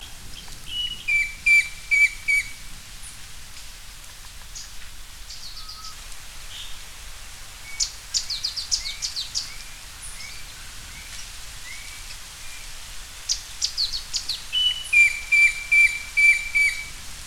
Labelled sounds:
Yellow-browed Woodpecker (Piculus aurulentus)
- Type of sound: song
- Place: Intervales National Park, Sao Paulo, Brazil
- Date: 2004-08-05 11:30
- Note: ID certainty 100%. (Archiv. tape 331 side A track 43 seq. B)